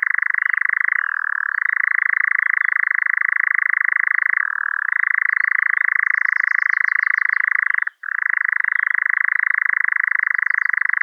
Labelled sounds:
European Nightjar (Caprimulgus europaeus)
- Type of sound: song